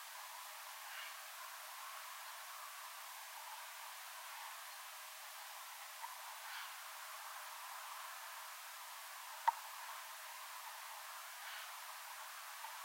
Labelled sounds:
Eurasian Jay (Garrulus glandarius)
- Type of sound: call